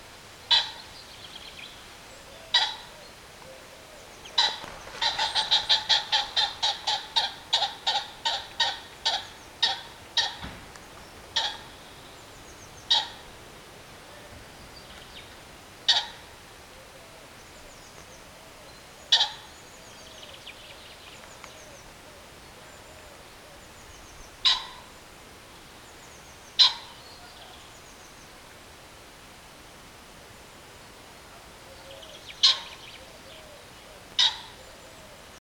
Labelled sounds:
Common Pheasant (Phasianus colchicus)
- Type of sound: calls of a male